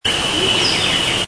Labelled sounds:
Amazonian Motmot (Momotus momota)
- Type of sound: call
- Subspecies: marcgravianus
- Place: Engenho Cachoeira Linda, Barreiros, Pernambuco, Brazil
- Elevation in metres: 80
- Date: 2006-02-18 10:30